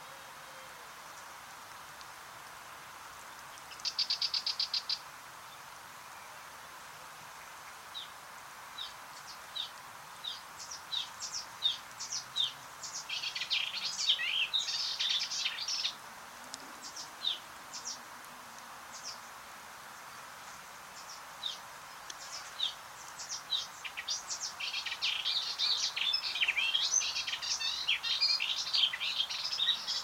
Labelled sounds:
Melodious Warbler (Hippolais polyglotta)
- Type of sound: song